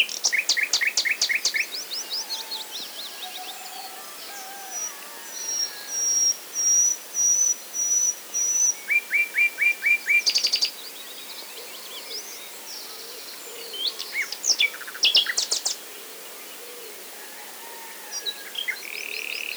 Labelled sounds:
Common Nightingale (Luscinia megarhynchos)
- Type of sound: song